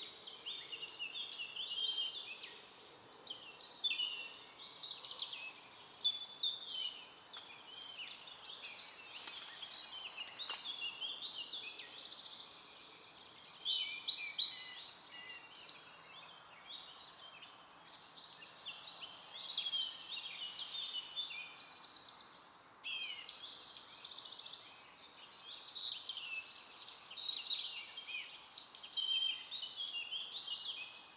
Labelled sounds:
Collared Flycatcher (Ficedula albicollis)